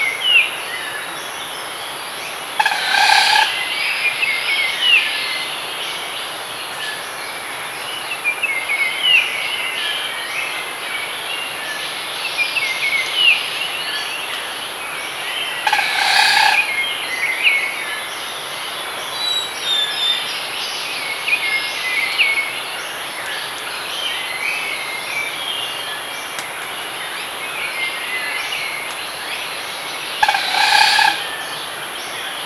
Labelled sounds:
African Broadbill (Smithornis capensis)
- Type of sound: song